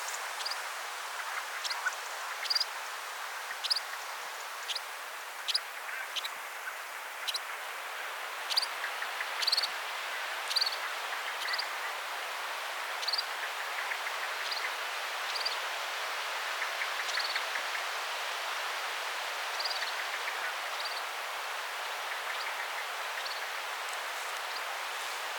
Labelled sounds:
European Serin (Serinus serinus)
- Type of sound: call
- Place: Gedser, Kroghage, Denmark
- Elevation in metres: 2
- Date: 2017-11-04 09:47
- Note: Filtering option 'high pass' used in Audacity. In addition, a volume increase applied